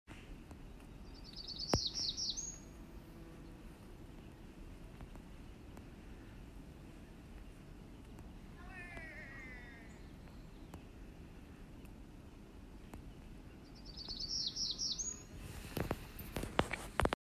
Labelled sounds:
Black-throated Grey Warbler (Setophaga nigrescens)
- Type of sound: song
- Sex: male
- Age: adult
- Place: Nehalem, Tillamook County, Oregon, United States
- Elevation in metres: 10
- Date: 2020-04-28 16:30
- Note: Singing low in alder tree along levee path at forest edge. First detected by rapid chipping notes, then he emerged from the thicket when "pished."